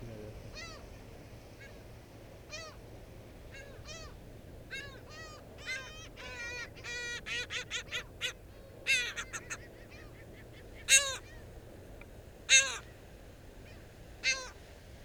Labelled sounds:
Heermann's Gull (Larus heermanni)
- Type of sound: call, flight call
- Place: Topolobampo, Ahome, Sinaloa, Mexico
- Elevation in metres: 40
- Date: 2020-03-10 08:00
- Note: microfono parabólico MA1Len 13 en Tascam DR-40x